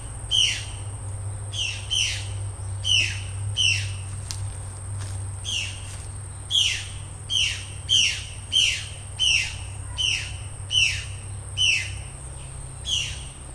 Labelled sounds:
Violaceous Jay (Cyanocorax violaceus)
- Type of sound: song